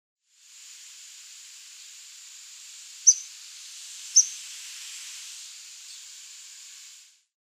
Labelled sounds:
Torrent Tyrannulet (Serpophaga cinerea)
- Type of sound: call
- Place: Finca Paraiso del Cocora, Ibagué, Tolima, Colombia
- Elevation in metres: 1300
- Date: 2017-07-15 16:45